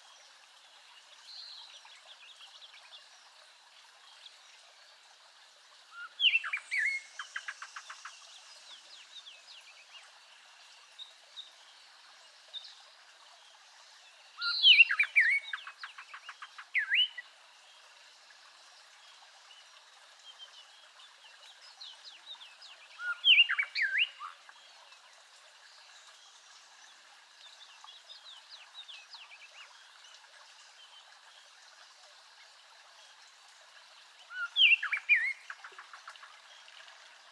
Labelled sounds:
Blue Mockingbird (Melanotis caerulescens)